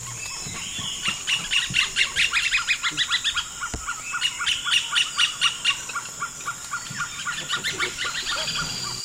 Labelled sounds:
Buff-necked Woodpecker (Meiglyptes tukki)
- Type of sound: song
- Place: Tenegang tributary, Lower Kinabatangan River, Sabah, Borneo, Malaysia
- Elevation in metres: 10
- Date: 2013-08-22 08:00
- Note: A group of foraging birds found here